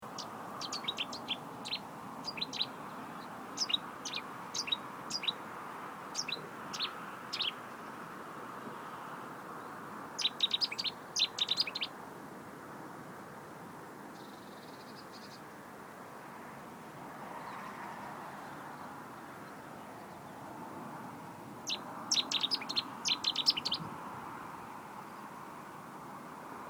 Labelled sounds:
Cetti's Warbler (Cettia cetti)
- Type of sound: song
- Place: Rainham Marshes RSPB reserve, Essex, England, United Kingdom
- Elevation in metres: 0
- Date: 2013-09-25 10:30